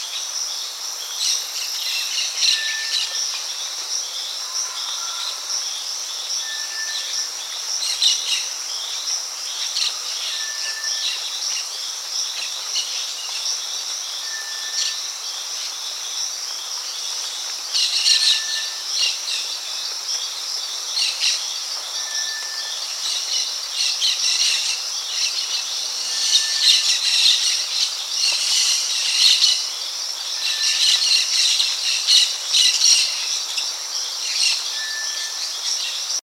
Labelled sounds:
Tui Parakeet (Brotogeris sanctithomae)
- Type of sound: call